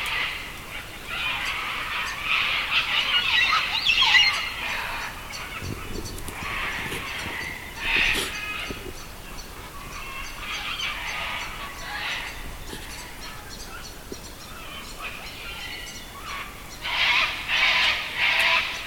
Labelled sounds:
Sulphur-crested Cockatoo (Cacatua galerita)
- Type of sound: call